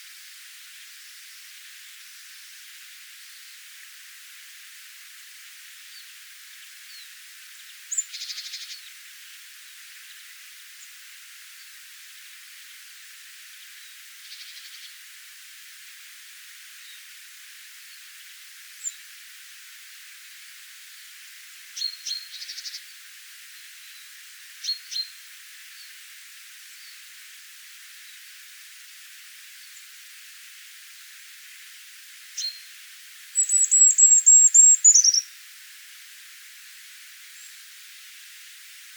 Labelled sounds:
Great Tit (Parus major)
- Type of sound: alarm call